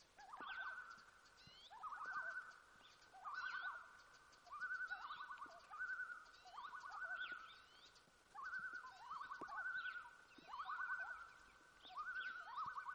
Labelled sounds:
Common Loon (Gavia immer)
- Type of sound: call